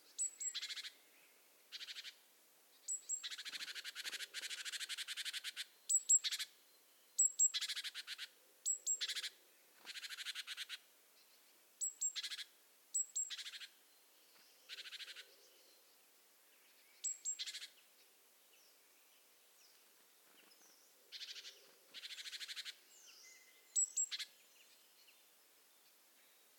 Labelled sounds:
Great Tit (Parus major)